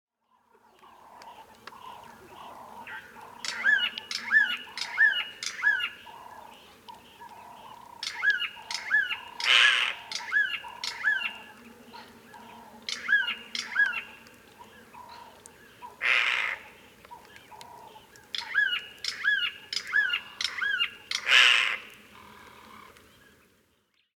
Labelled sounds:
Black-backed Puffback (Dryoscopus cubla)
- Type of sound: song
- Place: Northern Tuli Game Reserve, Botswana
- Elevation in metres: 550
- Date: 2023-09-09 07:30